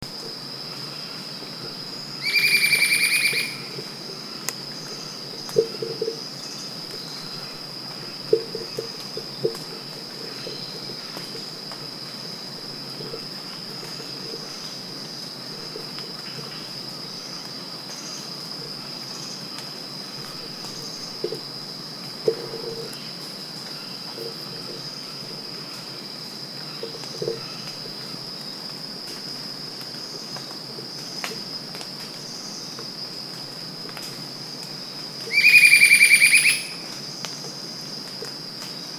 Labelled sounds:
Red-billed Scythebill (Campylorhamphus trochilirostris)
- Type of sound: song
- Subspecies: trochilirostris
- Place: RPPN Estação Veracel, Porto Seguro, Bahia, Brazil
- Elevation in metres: 90
- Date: 2015-08-25 06:30